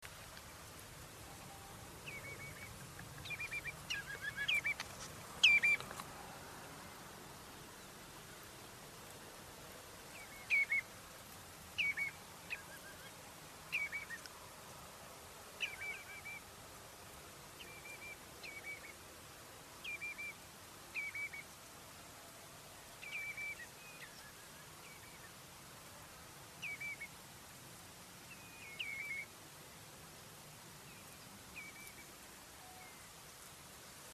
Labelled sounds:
Common Redshank (Tringa totanus)
- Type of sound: call
- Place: PN Ria Formosa--salinas do Ramalhete (near Faro), Faro, Faro, Portugal
- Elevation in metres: 0
- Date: 2018-08-27 18:52